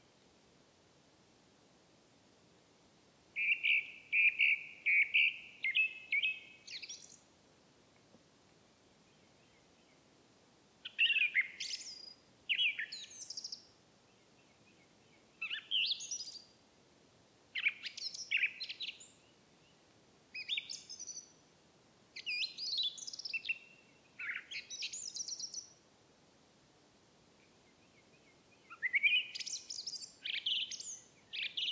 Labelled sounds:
Song Thrush (Turdus philomelos)
- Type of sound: song